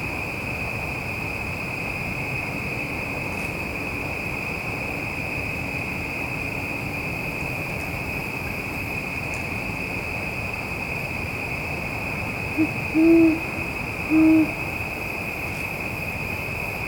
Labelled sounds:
Great Horned Owl (Bubo virginianus)
- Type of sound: call